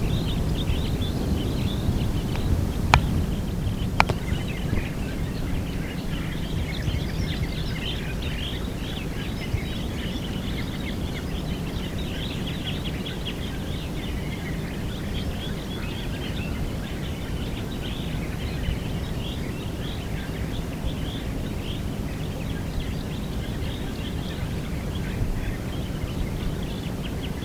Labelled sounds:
Parrot Crossbill (Loxia pytyopsittacus)
- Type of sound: song